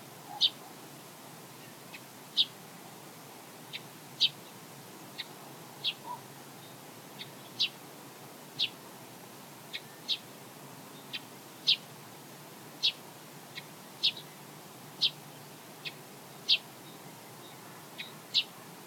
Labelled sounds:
Eurasian Tree Sparrow (Passer montanus)